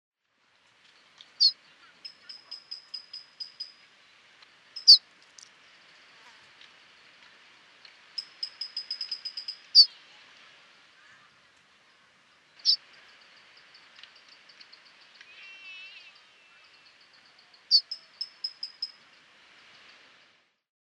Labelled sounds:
Littoral Rock Thrush (Monticola imerina)
- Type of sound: call
- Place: Anakao, Toliara, Madagascar
- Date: 2012-10-18 11:00